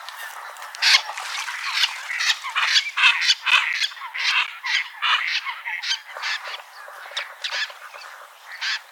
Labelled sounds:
Common Snipe (Gallinago gallinago)
- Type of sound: flight call
- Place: Vauvert, Gard, Occitanie, France
- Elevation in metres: 0
- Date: 2017-03-11 06:30